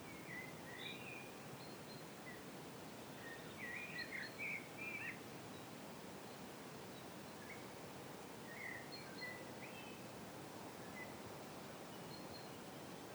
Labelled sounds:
Common Blackbird (Turdus merula)
- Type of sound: song